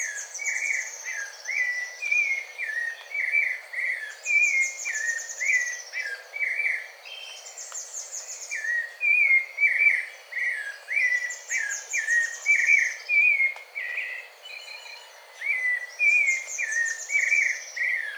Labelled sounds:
Ecuadorian Thrush (Turdus maculirostris)
- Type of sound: song
- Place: Mindo, Pichincha, Ecuador
- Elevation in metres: 1200
- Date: 2023-01-06 06:00